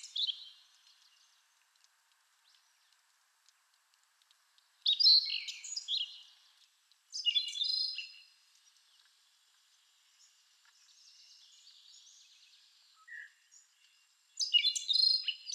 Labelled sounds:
Orange-billed Nightingale-Thrush (Catharus aurantiirostris)
- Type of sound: song